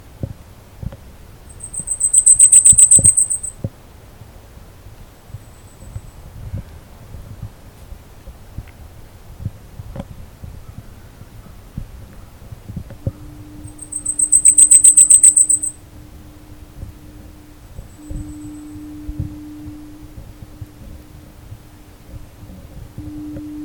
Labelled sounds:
Blackpoll Warbler (Setophaga striata)
- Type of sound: song
- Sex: male
- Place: Seal Island, Yarmouth County, Nova Scotia, Canada
- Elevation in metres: 10
- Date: 2016-06-05 10:04
- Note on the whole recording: Recorded on Seal Island. Unbanded male #23 Zoom H2n